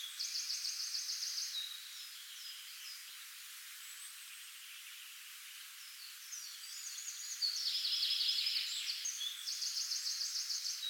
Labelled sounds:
Eurasian Wren (Troglodytes troglodytes)
- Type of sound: song